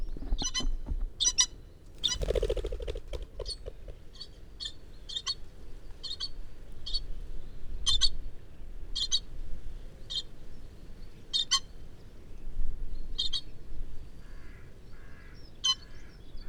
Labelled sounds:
Common Pheasant (Phasianus colchicus)
- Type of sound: alarm call, call, flight call
- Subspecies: colchicus
- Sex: male
- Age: adult
- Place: Ryedale District (near Helperthorpe), North Yorkshire, England, United Kingdom
- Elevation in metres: 80
- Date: 2023-02-25 06:07